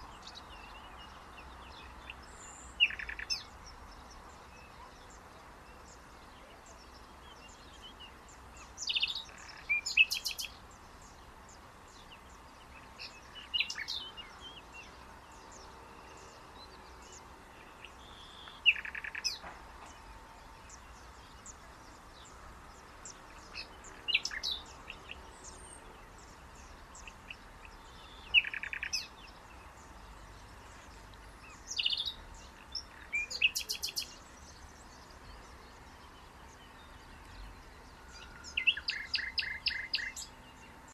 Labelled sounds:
Common Nightingale (Luscinia megarhynchos)
- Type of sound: song